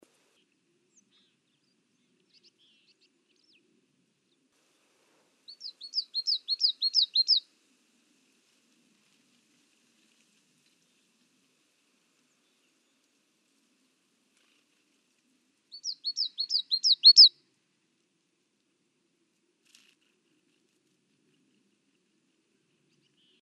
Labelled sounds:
Coal Tit (Periparus ater)
- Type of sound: song
- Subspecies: pekinensis
- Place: Lingshan, Mentougou, Beijing Shi, China
- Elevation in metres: 1600
- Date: 2017-11-08 15:30